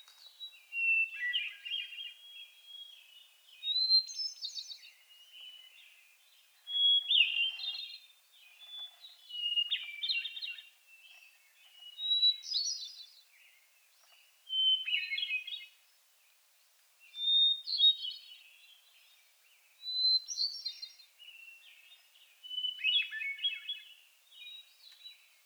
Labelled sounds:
Hermit Thrush (Catharus guttatus)